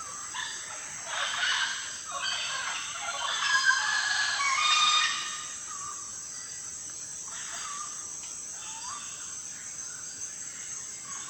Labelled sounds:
Southern Mealy Amazon (Amazona farinosa)
- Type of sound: song